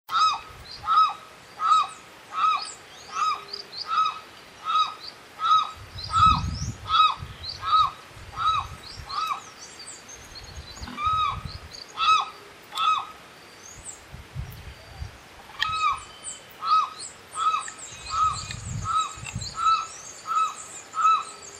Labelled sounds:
Limpkin (Aramus guarauna)
- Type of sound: song
- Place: Terezópolis de Goiás, Fazenda Santa Branca Ecoturismo, Goiás, Brazil
- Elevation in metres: 800
- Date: 2017-08-04 10:32